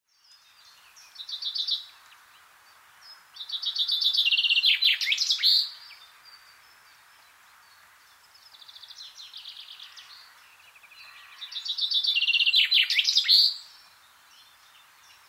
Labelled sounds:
Common Chaffinch (Fringilla coelebs)
- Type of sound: Song
- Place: Engelenberg Z, Meijendel, Wassenaar, ZH, Netherlands
- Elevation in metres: 5
- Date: 2012-05-03 08:50
- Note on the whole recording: [52.122, 4.338]